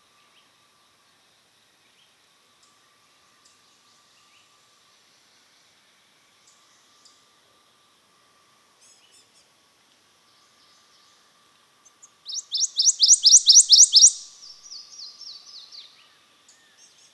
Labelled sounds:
Prothonotary Warbler (Protonotaria citrea)